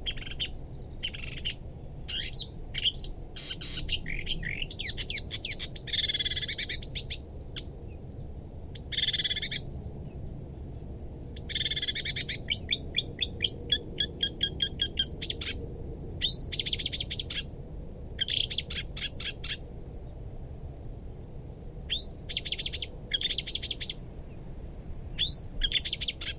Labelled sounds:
Marsh Warbler (Acrocephalus palustris)
- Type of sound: song